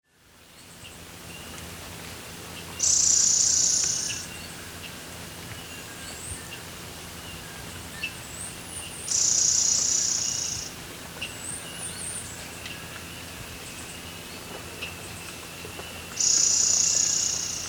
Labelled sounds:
White-sided Flowerpiercer (Diglossa albilatera)
- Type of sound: song
- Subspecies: albilatera
- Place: Pichincha: Tandayapa ridge 3 km SSW Tandayapa, Ecuador
- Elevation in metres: 2250
- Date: 2002-02-24 06:10